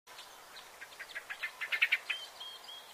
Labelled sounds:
Common Blackbird (Turdus merula)
- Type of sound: flight call
- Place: refugio de la serpiente, estepa, Sevilla, Andalucía, Spain
- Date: 2015-12-21